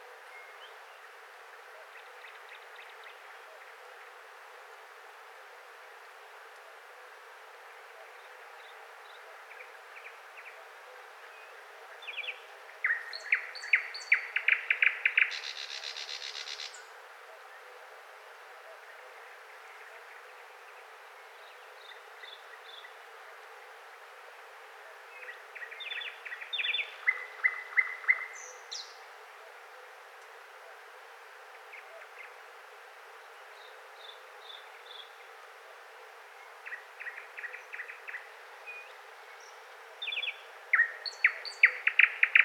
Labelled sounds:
Thrush Nightingale (Luscinia luscinia)
- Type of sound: song